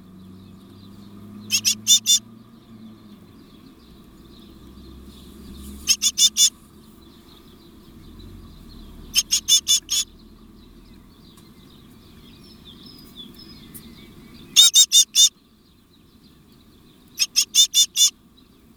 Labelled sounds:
Great Tit (Parus major)
- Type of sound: begging call